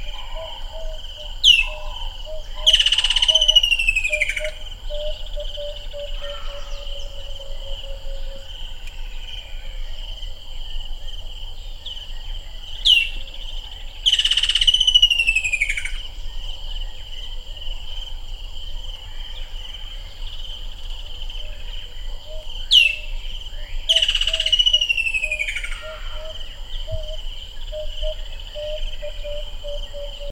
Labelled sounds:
Woodland Kingfisher (Halcyon senegalensis)
- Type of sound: song